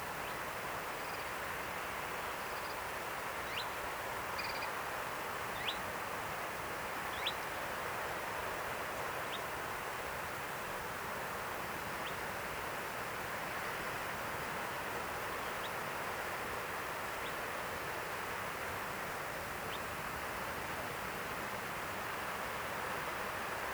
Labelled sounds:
Kentish Plover (Charadrius alexandrinus)
- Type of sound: alarm call, call, nocturnal flight call
- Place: Arrondissement d'Arles (near Arles), Bouches-du-Rhone, Provence-Alpes-Côte d'Azur, France
- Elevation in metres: 0
- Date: 2022-04-06 05:00